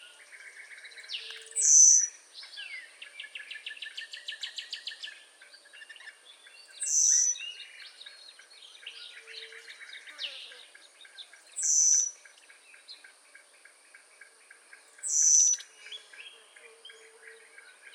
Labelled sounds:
Blue-black Grassquit (Volatinia jacarina)
- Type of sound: song